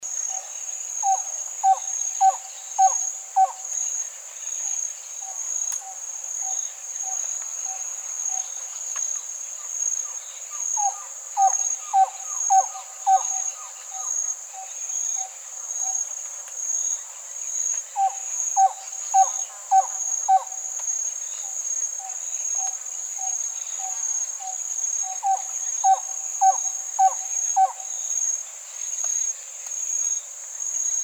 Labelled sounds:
White-lored Antpitta (Hylopezus fulviventris)
- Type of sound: song
- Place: Providencia Trail, Parque Nacional Yasuni, Orellana, Ecuador
- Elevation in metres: 250
- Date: 2009-07-05 09:10
- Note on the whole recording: Response to playback from a bird on ground in Heleconia thicket beside whitewater stream